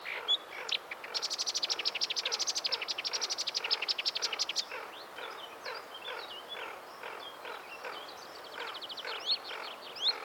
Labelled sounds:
Marsh Warbler (Acrocephalus palustris)
- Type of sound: song
- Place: Anderlecht, Vlaams-Brabant, Bruxelles, Belgium
- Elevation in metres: 30
- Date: 2015-05-28 07:00